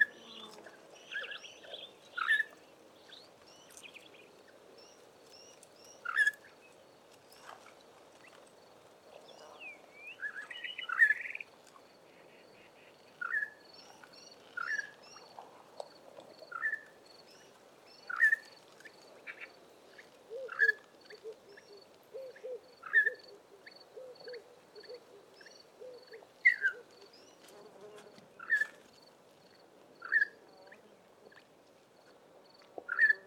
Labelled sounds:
Lesser Swamp Warbler (Acrocephalus gracilirostris)
- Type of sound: song